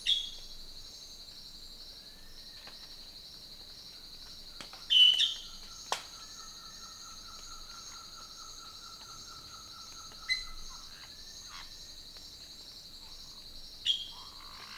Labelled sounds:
Black-headed Parrot (Pionites melanocephalus)
- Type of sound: song